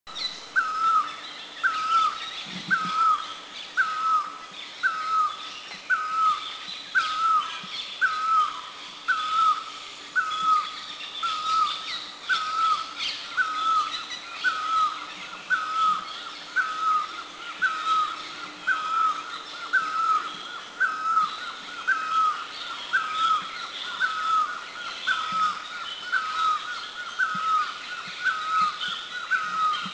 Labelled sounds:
Great Barbet (Psilopogon virens)
- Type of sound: song
- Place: Doi Inthanon National Park, Summit, Thailand
- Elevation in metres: 2500
- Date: 2009-12-26 07:00